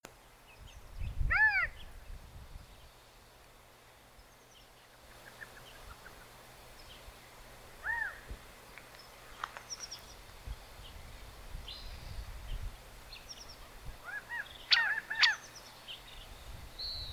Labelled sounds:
California Quail (Callipepla californica)
- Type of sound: song
- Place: Chaparral Pinnacles, San Benito County, California, United States
- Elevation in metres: 420
- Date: 2017-05-18 13:30